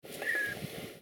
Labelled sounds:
Siberian Crane (Leucogeranus leucogeranus)
- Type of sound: call
- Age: juvenile
- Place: Qingshui Wetland, Jinshan Township, Taipei County, Taiwan
- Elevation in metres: 0
- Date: 2014-12-18 13:00
- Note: Straggler